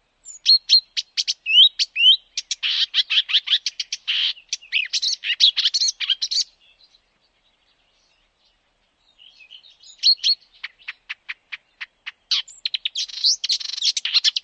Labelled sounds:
Marsh Warbler (Acrocephalus palustris)